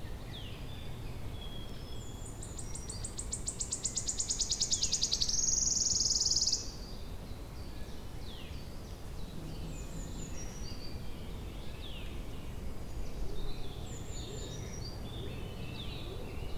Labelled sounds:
Wood Warbler (Phylloscopus sibilatrix)
- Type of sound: song